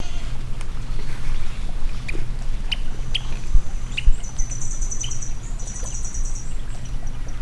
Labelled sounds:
White-fronted Plover (Charadrius marginatus)
- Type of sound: flight call
- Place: Antsiranana Urban, Antsiranana Province, Madagascar
- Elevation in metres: 0
- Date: 2021-02-22 10:38